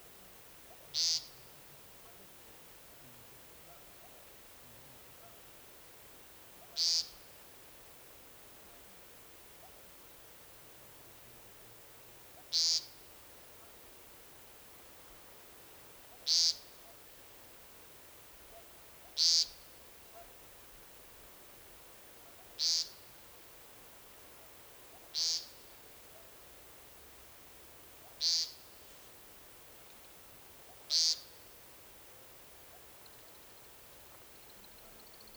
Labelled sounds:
American Woodcock (Scolopax minor)
- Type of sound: song